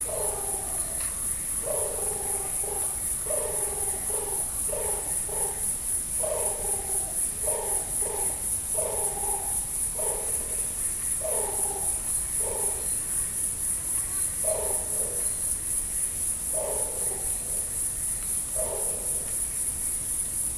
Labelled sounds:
Great Blue Turaco (Corythaeola cristata)
- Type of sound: call
- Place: Mabira Forest Reserve (The Rain Forest Lodge), Buikwe district, Uganda
- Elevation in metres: 1300
- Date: 2013-06-15 18:30
- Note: 2-3 birds calling at dusk